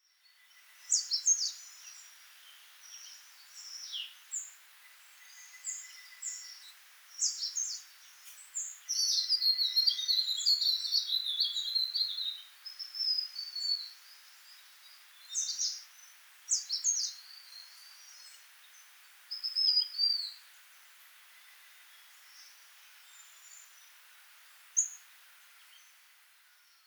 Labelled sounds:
Ashy-throated Warbler (Phylloscopus maculipennis)
- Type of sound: call, song
- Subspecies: maculipennis
- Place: Phou Sam Soum, Xiangkhouang, Laos
- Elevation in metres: 2400
- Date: 2022-04-09 10:00
- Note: Short song at start and from 0:15, calls from 0:04; unknown singer at 0:08 and 0:19